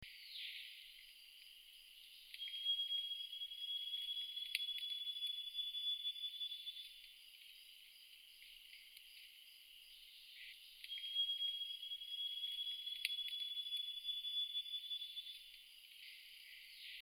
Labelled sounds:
Crested Eagle (Morphnus guianensis)
- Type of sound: song
- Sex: female
- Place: ZF2 km 34, 80km north of Manaus, Brazil
- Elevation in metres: 110
- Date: 2012-06-05 07:30